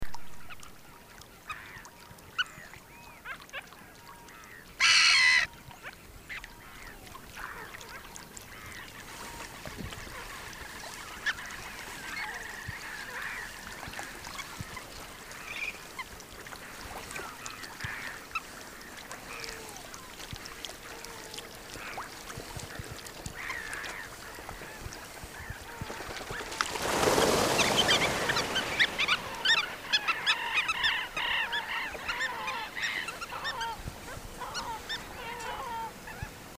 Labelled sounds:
Hudsonian Godwit (Limosa haemastica)
- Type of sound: call, flight call
- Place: Caulin Bay, Ancud, Chiloé Province, Los Lagos, Chile
- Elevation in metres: 0
- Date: 2012-12-09 08:30
- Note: some calling birds in a group of about 50 birds on the beach. We can hear the group taking off and the contact call of the flying birds